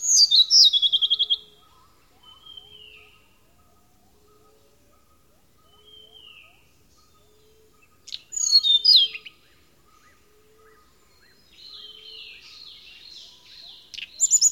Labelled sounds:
Hill Blue Flycatcher (Cyornis whitei)
- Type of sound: song